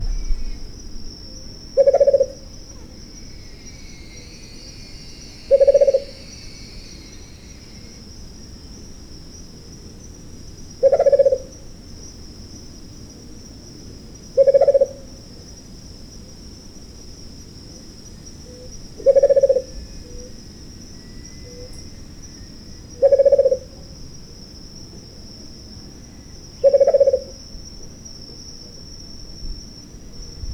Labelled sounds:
Rufous-capped Motmot (Baryphthengus ruficapillus)
- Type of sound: song
- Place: Agudos, State of São Paulo, Brazil
- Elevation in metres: 650
- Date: 2019-01-09 09:30